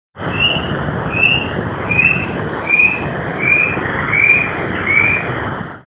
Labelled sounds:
Rusty-breasted Cuckoo (Cacomantis sepulcralis)
- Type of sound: call
- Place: Kakek Bodo camping ground, Prigen, East Java, Indonesia
- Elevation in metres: 1040
- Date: 2013-07-27 10:51
- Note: Sound was recorded in an open Pine production forest. This bird is common in this spot, and the weather was sunny